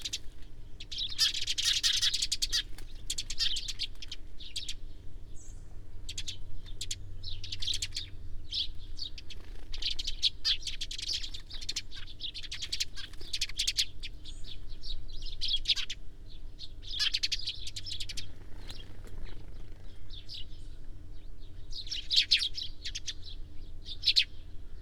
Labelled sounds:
Eurasian Tree Sparrow (Passer montanus)
- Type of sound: call